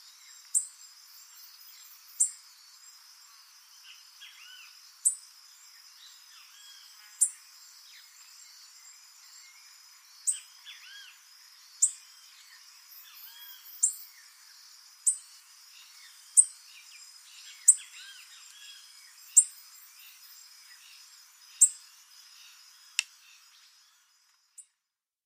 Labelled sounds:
Bananaquit (Coereba flaveola)
- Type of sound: call
- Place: Reserva Ecológica de Guapi Açu (REGUA), RJ, Brazil
- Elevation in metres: 30
- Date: 2015-10-13 17:30